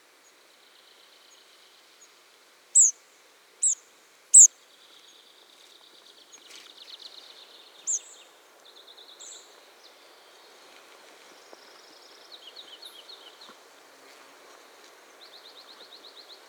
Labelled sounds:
Olive-backed Pipit (Anthus hodgsoni)
- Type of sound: flight call
- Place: Slyudyansky District, Irkutskaya oblast, Russian Federation
- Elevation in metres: 500
- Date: 2019-06-26 05:00